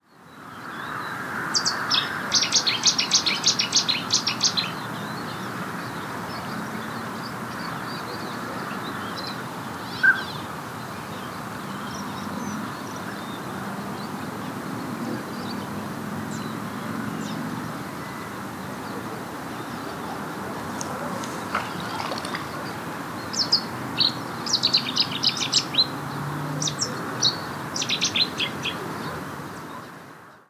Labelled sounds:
Cetti's Warbler (Cettia cetti)
- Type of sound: song
- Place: Luz de Tavira, Tavira, Faro, Portugal
- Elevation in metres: 0
- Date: 2022-02-11 18:13